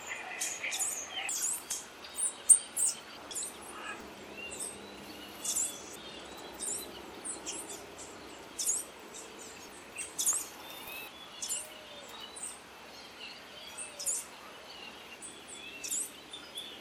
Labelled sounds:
Swallow Tanager (Tersina viridis)
- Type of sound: call
- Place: Cristianópolis, Fazenda Marco Polo - Goiás, Brazil
- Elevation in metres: 800
- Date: 2022-07-09 7:14